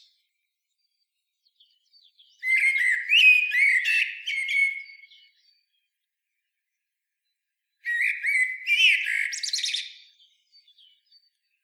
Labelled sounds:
Common Blackbird (Turdus merula)
- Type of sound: song